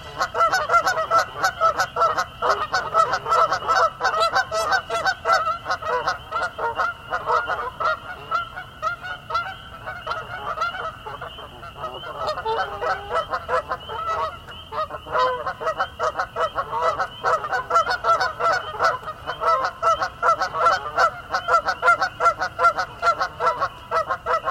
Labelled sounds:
Canada Goose (Branta canadensis)
- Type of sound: call